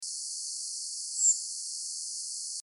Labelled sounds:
Redwing (Turdus iliacus)
- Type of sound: flight call
- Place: Lommel, Limburg, Vlaanderen, Belgium
- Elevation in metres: 10
- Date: 2018-09-25 00:59